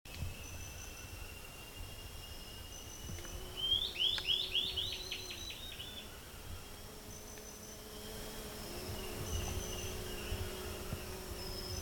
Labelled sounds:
White-cheeked Antbird (Gymnopithys leucaspis)